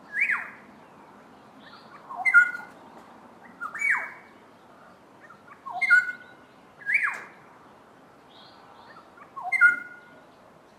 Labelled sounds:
Black-headed Oriole (Oriolus larvatus)
- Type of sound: call